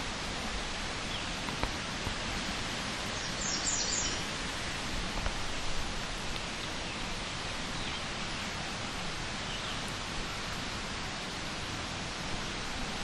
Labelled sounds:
American Redstart (Setophaga ruticilla)
- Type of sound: song